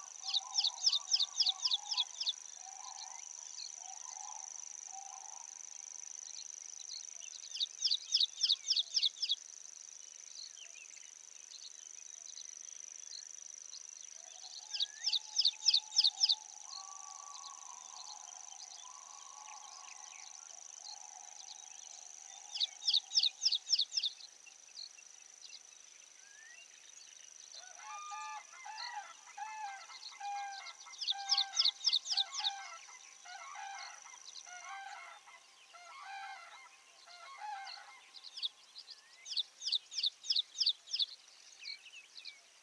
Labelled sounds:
Common Crane (Grus grus)
- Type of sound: duet